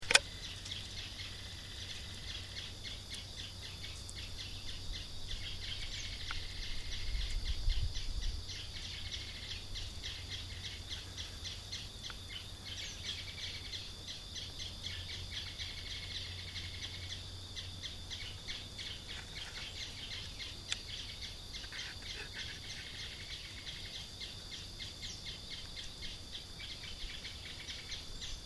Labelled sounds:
Rusty-backed Antwren (Formicivora rufa)
- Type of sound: call
- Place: Tocantins, Brazil
- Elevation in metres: 280
- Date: 2009-10-14 07:30